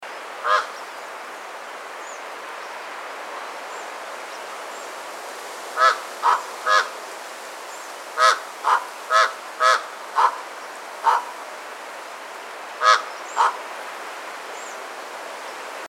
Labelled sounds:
Pied Crow (Corvus albus)
- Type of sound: call
- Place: Camp-ranger post near border, Nyika NP, Zambia
- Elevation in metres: 2200
- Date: 2015-12-02 06:39